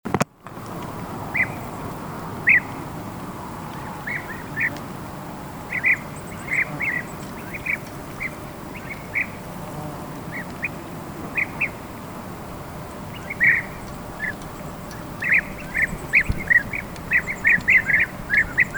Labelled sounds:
European Bee-eater (Merops apiaster)
- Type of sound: call
- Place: Soutelo de Aguiar, Vila Pouca de Aguiar Municipality, Vila Real, Portugal
- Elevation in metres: 850
- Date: 2015-08-04 12:00